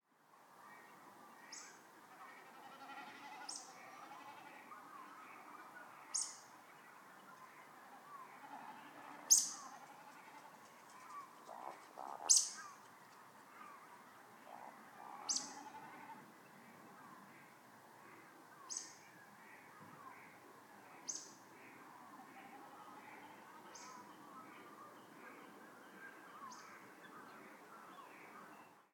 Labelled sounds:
Eurasian Woodcock (Scolopax rusticola)
- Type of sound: flight call, song
- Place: Gmina Urszulin (near Wólka Wytycka), Włodawa County, Lublin Voivodeship, Poland
- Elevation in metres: 170
- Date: 2024-03-21 04:30